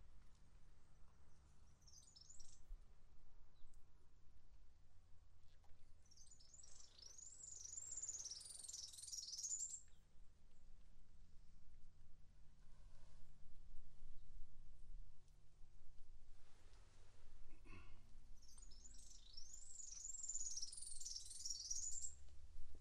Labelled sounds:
Citrine Warbler (Myiothlypis luteoviridis)
- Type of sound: song